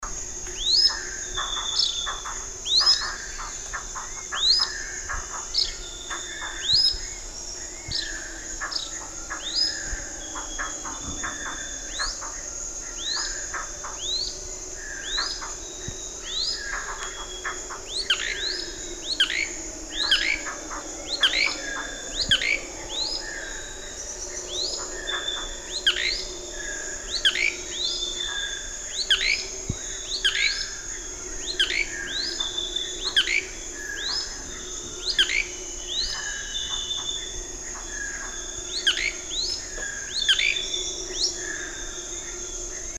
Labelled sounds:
Blue-crowned Manakin (Lepidothrix coronata)
- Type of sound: call, song
- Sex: male
- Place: Careiro, Amazonas, Brazil
- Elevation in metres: 40
- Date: 2012-11-01 08:30